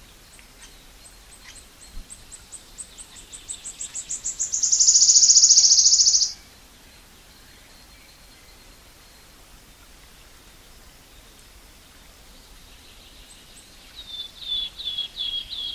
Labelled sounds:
Wood Warbler (Phylloscopus sibilatrix)